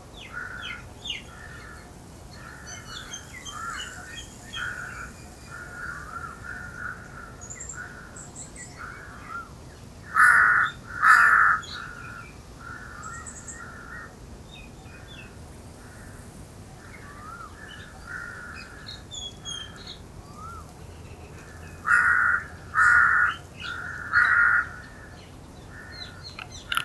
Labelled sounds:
Large-billed Crow (Corvus macrorhynchos)
- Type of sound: call